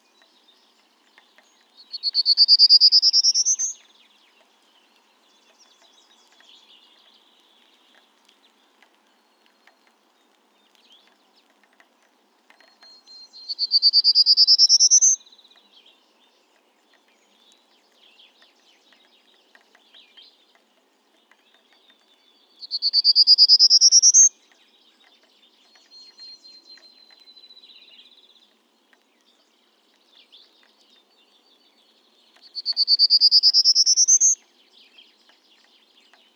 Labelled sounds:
Prairie Warbler (Setophaga discolor)
- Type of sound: song